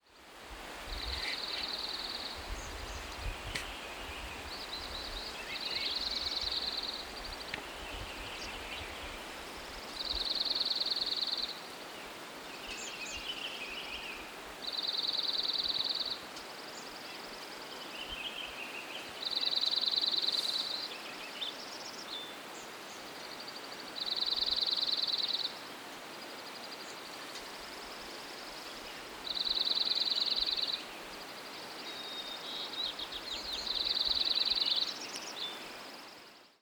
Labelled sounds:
Dark-eyed Junco (Junco hyemalis)
- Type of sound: song
- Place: Rocky Mountain National Park, Larimer County, Colorado, United States
- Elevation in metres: 3300
- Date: 2018-07-16 10:00